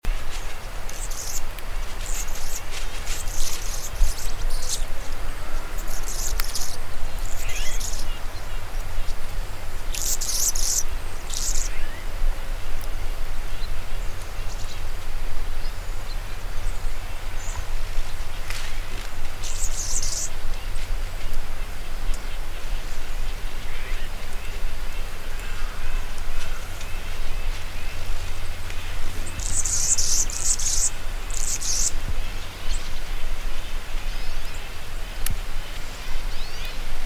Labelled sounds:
Anna's Hummingbird (Calypte anna)
- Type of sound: song
- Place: Royal Roads University, Colwood, Vancouver Island, BC, Canada
- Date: 2012-08-25 09:13
- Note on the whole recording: HY male Recorded on a Marantz PMD661 recorder using a Sennheiser ME66 microphone